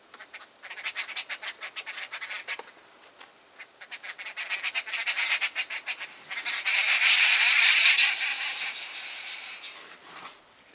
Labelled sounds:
Arrow-marked Babbler (Turdoides jardineii)
- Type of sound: alarm call
- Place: Kruger Park (near Sabie Park), Ehlanzeni, Mpumalanga, South Africa
- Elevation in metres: 300
- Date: 2018-07-26 10:31
- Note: More from the babblers of Kruger National Park. Compare with XC429171 and XC429136